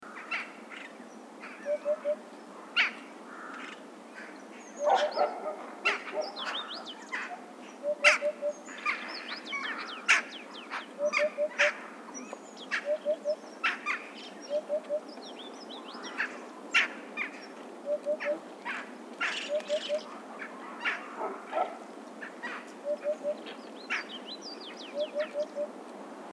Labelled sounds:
Daurian Jackdaw (Coloeus dauuricus)
- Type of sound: call, flight call
- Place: Tuul River East of Ulaan Bator, Mongolia
- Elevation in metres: 1300
- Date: 2013-05-09 15:00